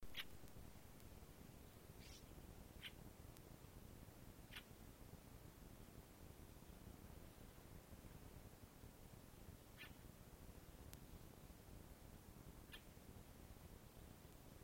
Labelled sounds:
European Roller (Coracias garrulus)
- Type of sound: call
- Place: the Slaient, Aberdares, Nyeri, Kenya
- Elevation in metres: 2100
- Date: 2013-10-27 10:00
- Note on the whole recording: European Roller calling in Montane Forest Area of Aberdares. Note the call of an Elephant in the background at the beginning of the recording